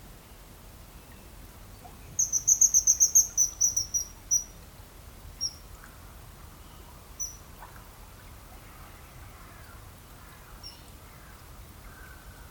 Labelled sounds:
Common Kingfisher (Alcedo atthis)
- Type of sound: flight call
- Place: Cuskinny Marsh, Cobh, Ireland
- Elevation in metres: 0
- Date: 2021-01-09 07:00